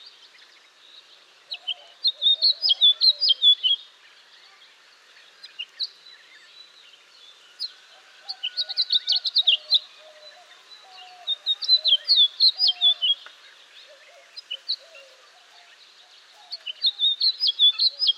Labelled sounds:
House Finch (Haemorhous mexicanus)